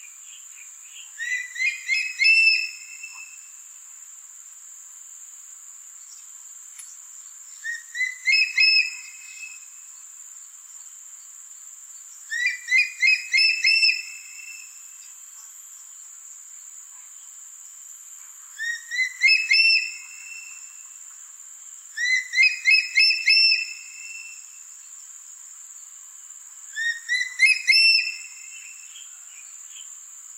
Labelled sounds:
Changeable Hawk-Eagle (Nisaetus cirrhatus)
- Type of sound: call